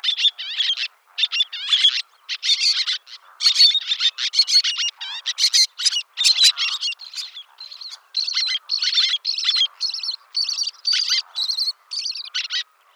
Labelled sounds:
Damara Tern (Sternula balaenarum)
- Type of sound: song
- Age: adult
- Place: Overberg DC, Overberg District Municipality, Western Cape, South Africa
- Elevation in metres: 180
- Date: 2002-01-17 08:30